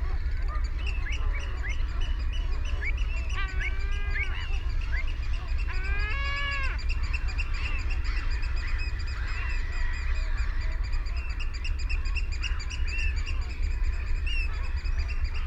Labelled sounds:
Black-headed Gull (Chroicocephalus ridibundus)